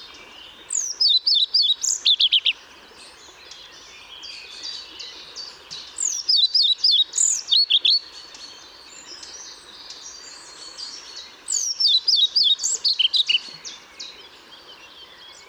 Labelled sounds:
European Pied Flycatcher (Ficedula hypoleuca)
- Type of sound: song